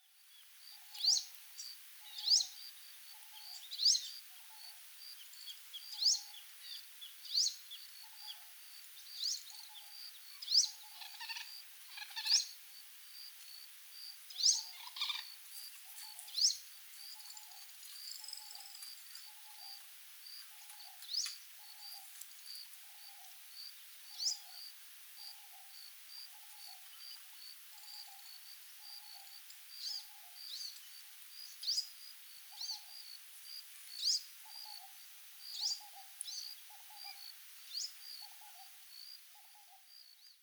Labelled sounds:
Pygmy Sunbird (Hedydipna platura)
- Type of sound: call
- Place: Dindefelo-Segou, Kédougou, Senegal
- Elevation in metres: 160
- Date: 2018-02-28 08:00